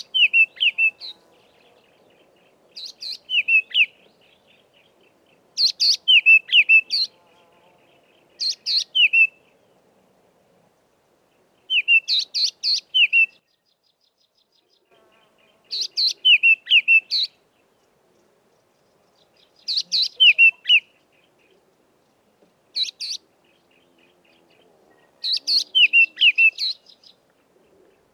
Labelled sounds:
White-browed Scrub Robin (Cercotrichas leucophrys)
- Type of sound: song
- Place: Makana Local Municipality (near Sinqumeni), Western District, Eastern Cape, South Africa
- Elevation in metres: 120
- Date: 2021-02-09 10:30